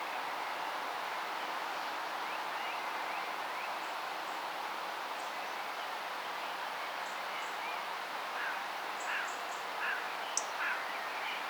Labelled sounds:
European Robin (Erithacus rubecula)
- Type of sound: call, song
- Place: Gemeinde Schlins (near Schlins), Feldkirch, Vorarlberg, Austria
- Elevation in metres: 550
- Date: 2021-02-19 06:45